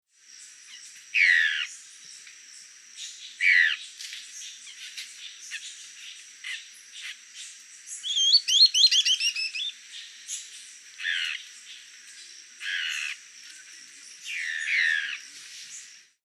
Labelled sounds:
Bicolored Antbird (Gymnopithys bicolor)
- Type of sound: call and song
- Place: Esquinas lodge, Piedras Blancas NP, Puntarenas, Costa Rica
- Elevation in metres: 100
- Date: 2010-03-22 10:00